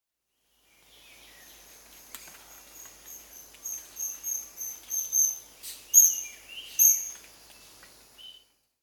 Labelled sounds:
Oriental Dwarf Kingfisher (Ceyx erithaca)
- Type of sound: flight call
- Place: Belian Camp, Maliau Basin, Sabah, Malaysia
- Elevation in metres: 220
- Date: 2015-07-29 08:00